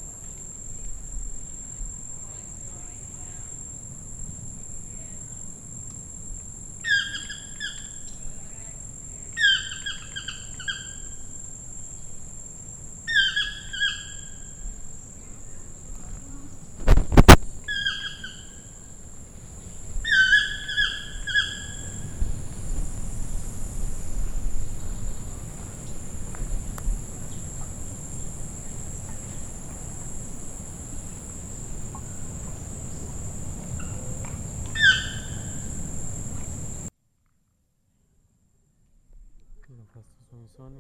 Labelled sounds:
Yellow-throated Toucan (Ramphastos ambiguus)
- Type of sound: song